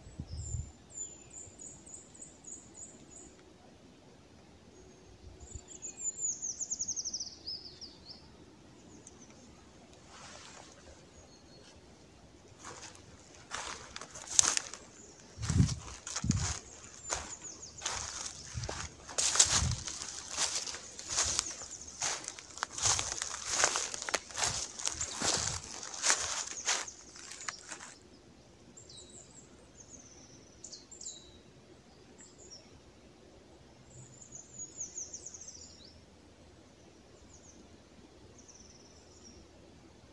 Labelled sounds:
Eurasian Treecreeper (Certhia familiaris)